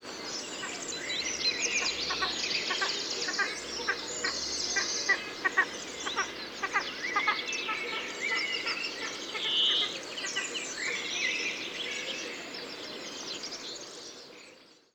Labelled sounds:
Spanish Imperial Eagle (Aquila adalberti)
- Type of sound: call
- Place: PN de Monfrague, Extremadura, Spain
- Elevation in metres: 280
- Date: 2013-04-05 07:44
- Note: Call of breeding bird